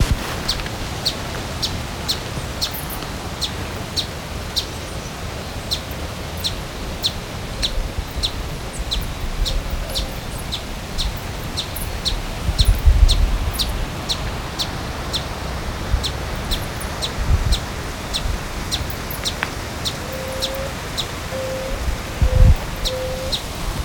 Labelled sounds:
Mangrove Warbler (Setophaga petechia)
- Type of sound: call
- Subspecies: petechia
- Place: Sion Hill, Saint James, Barbados
- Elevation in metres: 170
- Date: 2018-12-31 17:41
- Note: A handful of yellow warblers (golden) usually sing along this road close to sunset. Today, only this lone bird was perched in a tree next to the road, calling out repeatedly